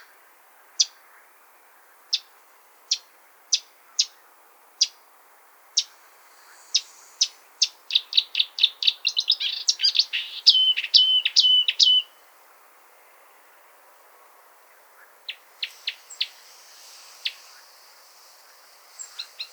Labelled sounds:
Marsh Warbler (Acrocephalus palustris)